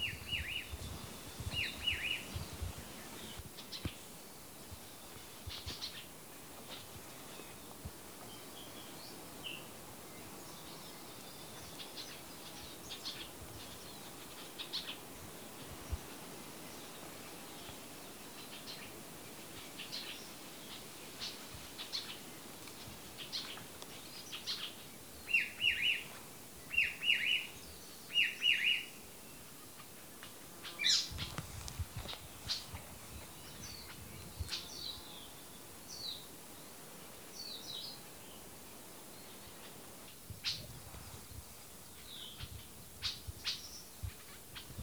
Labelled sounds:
Kauai Elepaio (Chasiempis sclateri)